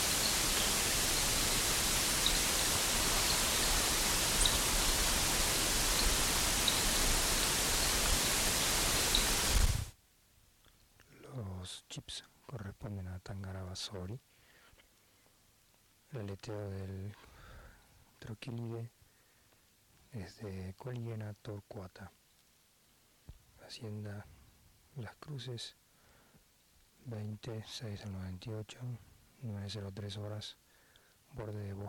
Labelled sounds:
Blue-and-black Tanager (Tangara vassorii)
- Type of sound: call